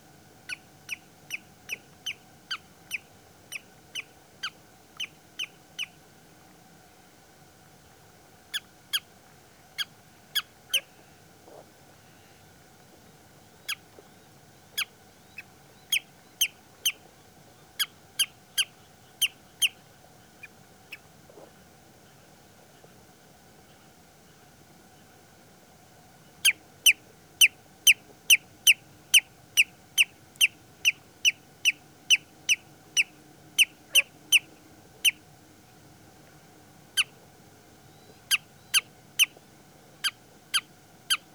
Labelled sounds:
Common Greenshank (Tringa nebularia)